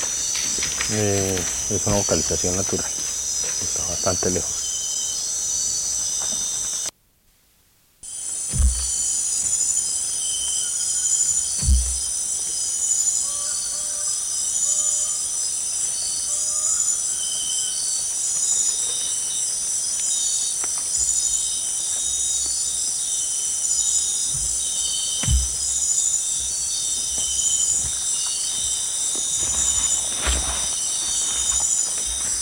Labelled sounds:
Slaty-backed Forest Falcon (Micrastur mirandollei)
- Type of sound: song